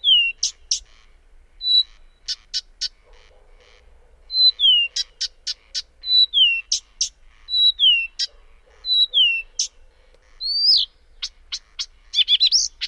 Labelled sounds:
Blyth's Reed Warbler (Acrocephalus dumetorum)
- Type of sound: song